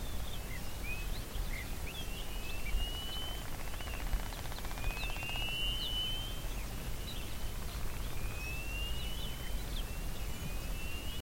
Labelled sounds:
Eastern Clapper Lark (Mirafra fasciolata)
- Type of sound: call